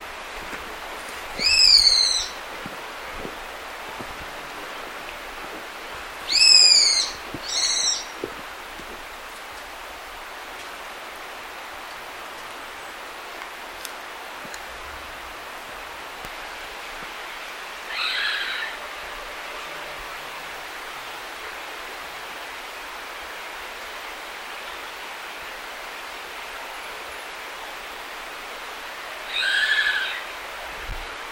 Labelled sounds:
Javan Scops Owl (Otus angelinae)
- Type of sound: song
- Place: Gunung Gede National Park, Java, Indonesia
- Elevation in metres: 1800
- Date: 2014-09-30 19:30